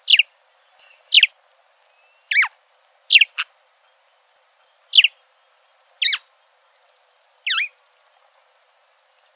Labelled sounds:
Cape Sparrow (Passer melanurus)
- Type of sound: call
- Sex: male
- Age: adult
- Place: Emthanjeni Local Municipality, Bo-Karoo, Northern Cape, South Africa
- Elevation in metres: 1300
- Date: 2020-10-16 07:00
- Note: Calling from low Karoo bush